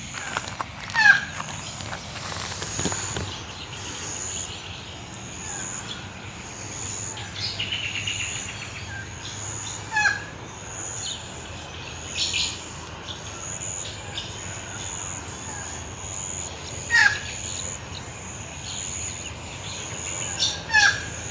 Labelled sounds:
Helmeted Friarbird (Philemon buceroides)
- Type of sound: call
- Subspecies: gordoni
- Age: adult
- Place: Charles Darwin University, Darwin Municipality, Northern Territory, Australia
- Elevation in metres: 10
- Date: 2021-04-26 06:38
- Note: contact call made while foraging; similar call heard in background